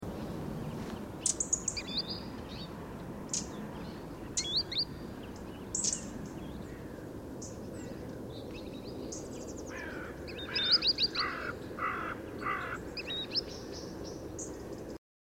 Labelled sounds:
Green Sandpiper (Tringa ochropus)
- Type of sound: flight call
- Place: Le Montellier, Ain, Auvergne-Rhône-Alpes, France
- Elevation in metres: 280
- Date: 2019-11-09 08:30